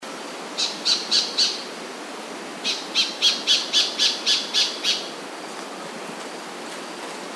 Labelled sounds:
White-faced Robin (Tregellasia leucops)
- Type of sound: call
- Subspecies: albifacies
- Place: Varirata National Park, National Capital District, Papua New Guinea
- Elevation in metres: 780
- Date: 2007-07-02 08:33